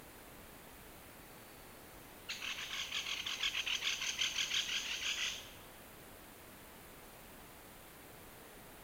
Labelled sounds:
Great Spotted Woodpecker (Dendrocopos major)
- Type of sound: alarm call
- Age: adult
- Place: Dubrava, Brescki rajon, Brest Region, Belarus
- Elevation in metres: 160
- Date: 2021-09-12 07:29
- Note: Is this alarm call of Great Spotted Woodpecker? Am I right?